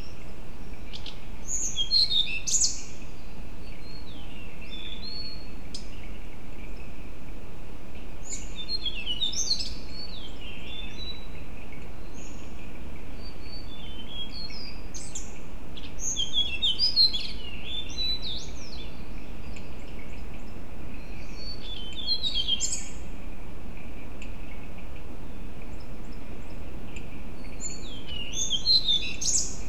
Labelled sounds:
White-bellied Blue Robin (Sholicola albiventris)
- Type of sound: song